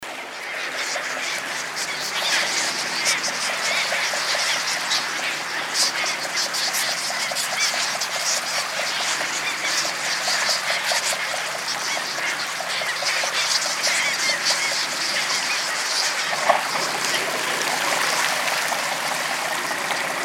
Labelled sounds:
Fluttering Shearwater (Puffinus gavia)
- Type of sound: call
- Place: Hauraki Gulf, Auckland, New Zealand
- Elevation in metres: -50
- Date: 2015-11-26 15:00